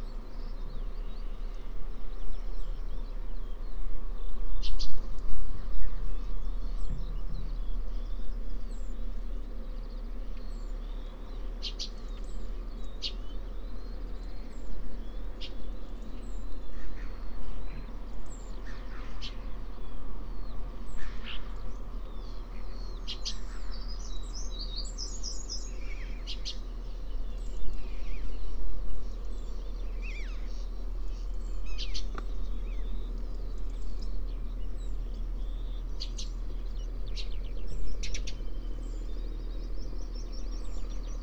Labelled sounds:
Eurasian Tree Sparrow (Passer montanus)
- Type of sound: call
- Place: Tory Island, County Donegal, County Donegal, Ireland
- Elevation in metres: 10
- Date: 2023-06-18 07:00